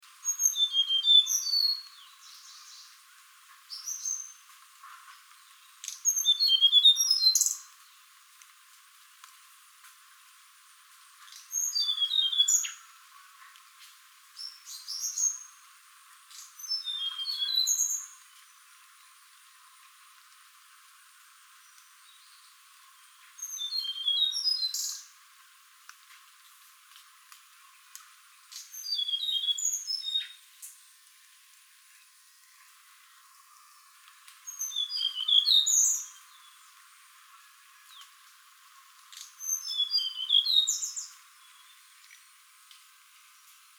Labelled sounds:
Tickell's Blue Flycatcher (Cyornis tickelliae)
- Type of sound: call, song
- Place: Aldona, North Goa, Goa, India
- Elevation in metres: 0
- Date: 2012-06-21 17:41